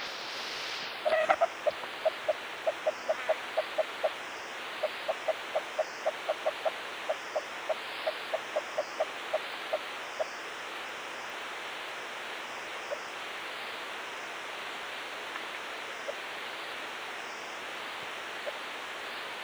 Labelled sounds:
Lesser Nighthawk (Chordeiles acutipennis)
- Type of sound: call
- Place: Rio dos Frades, Trancoso, Bahia, Brazil
- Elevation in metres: 50
- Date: 1997-09-19 16:00
- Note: DCB 181-1